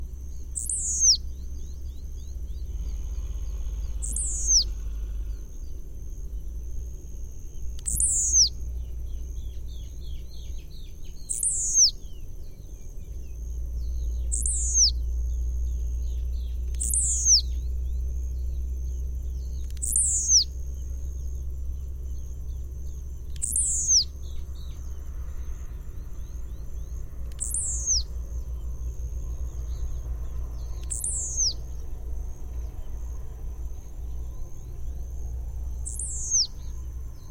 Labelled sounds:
Blue-black Grassquit (Volatinia jacarina)
- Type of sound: song
- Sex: male
- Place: Minatitlan, refineria de SAnta Alejandrina, Veracruz, Mexico
- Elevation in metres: 40
- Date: 2013-09-16 10:00
- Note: Bird perched in a post, and at the beginning of the recording it's perched and start to jump during in display song